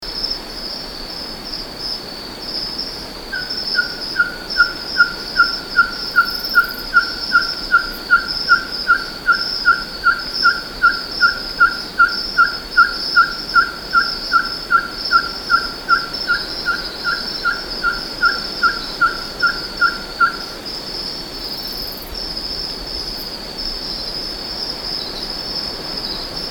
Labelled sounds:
Ferruginous Pygmy Owl (Glaucidium brasilianum)
- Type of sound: song
- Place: Cordillera, Departamento de Santa Cruz, Bolivia
- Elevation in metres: 1000
- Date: 2017-03-25 06:00